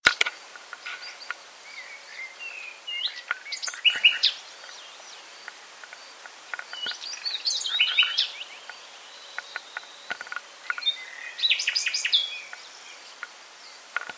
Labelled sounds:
Common Nightingale (Luscinia megarhynchos)
- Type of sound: song
- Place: Dillingen a.d.Donau (near Gundelfingen an der Donau), Bavarian Swabia, Bavaria, Germany
- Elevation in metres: 440
- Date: 2014-06-05 21:30
- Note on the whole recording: Out of a shrubbery, one bird was singing there last year, this year a second nigthingale appeared